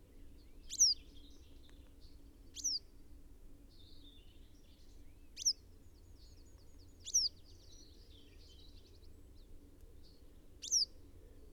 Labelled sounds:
Western Yellow Wagtail (Motacilla flava)